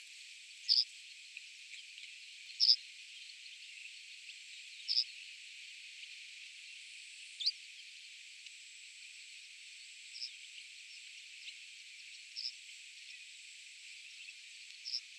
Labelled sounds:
Malindi Pipit (Anthus melindae)
- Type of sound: call, flight call
- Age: adult
- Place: Gede (near Arabuko), Malindi, Kilifi County, Kenya
- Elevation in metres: 50
- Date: 2022-04-21 11:30
- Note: 3 calls of an adult bird on the ground, then at 0:07 a (very different) flight call and then 3 more calls from the ground from further away, seen well from close distance, photos available